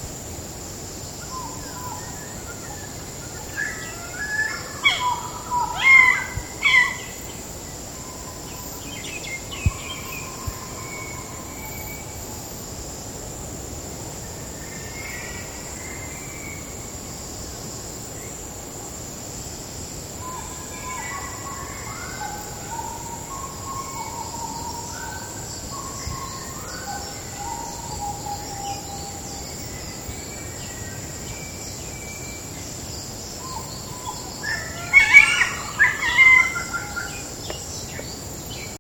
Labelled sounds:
Biak Scrubfowl (Megapodius geelvinkianus)
- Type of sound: song